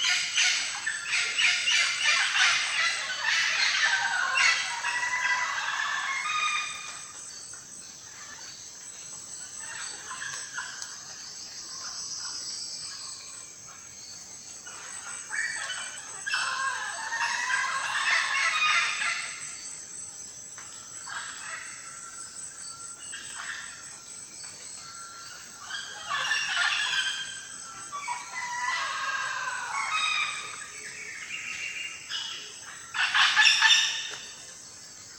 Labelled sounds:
Southern Mealy Amazon (Amazona farinosa)
- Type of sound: song